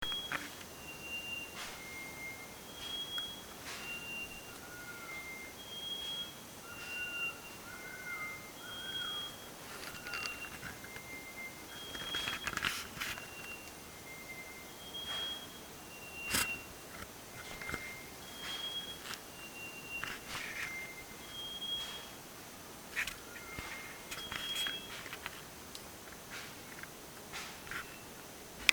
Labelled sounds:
Chestnut-breasted Wren (Cyphorhinus thoracicus)
- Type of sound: song
- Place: Mesenia Santa Ines, Andes Antioquia, Colombia
- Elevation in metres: 2600
- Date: 2014-06-07 07:00